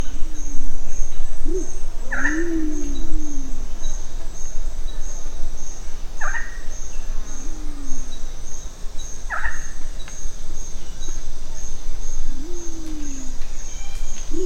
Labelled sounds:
New Guinea Friarbird (Philemon novaeguineae)
- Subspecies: tagulanus
- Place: oraida, Sudest, Milne Bay Province, Papua New Guinea
- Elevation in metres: 30
- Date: 2012-11-24 16:15